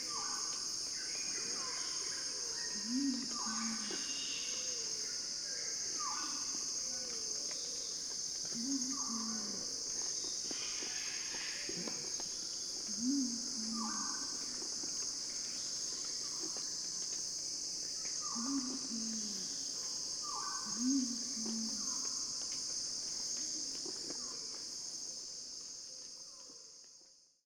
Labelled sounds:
Pinon's Imperial Pigeon (Ducula pinon)
- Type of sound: song